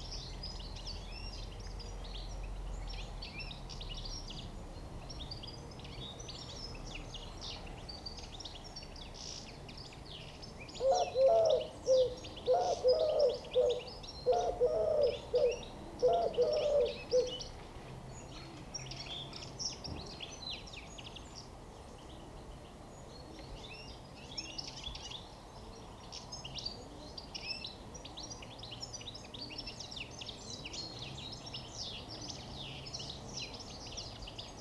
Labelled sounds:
Eurasian Collared Dove (Streptopelia decaocto)
- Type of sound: song